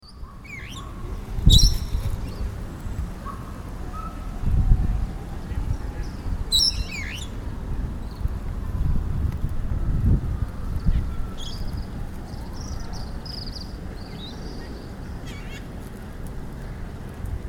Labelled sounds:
Brown-headed Parrot (Poicephalus cryptoxanthus)
- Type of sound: Call
- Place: Maputo, Mozambique
- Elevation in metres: 30
- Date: 2012-06-18 9:15
- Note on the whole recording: Recorded while feeding in a small park in a residential neighbourhood, on my way to the office